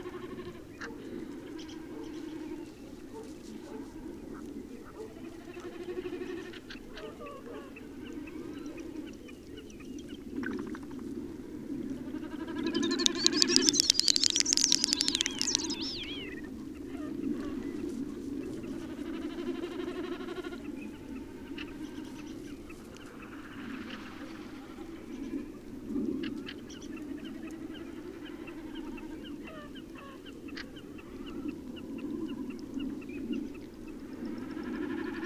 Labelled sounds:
Great Snipe (Gallinago media)